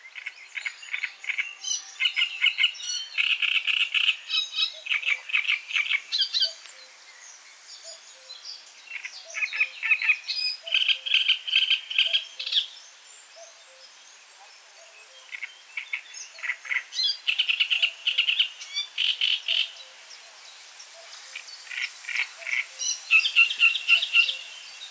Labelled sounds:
Great Reed Warbler (Acrocephalus arundinaceus)
- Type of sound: song
- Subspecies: arundinaceus
- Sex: male
- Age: adult
- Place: Haselbacher Teiche, Germany
- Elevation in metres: 150
- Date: 2023-05-25 19:15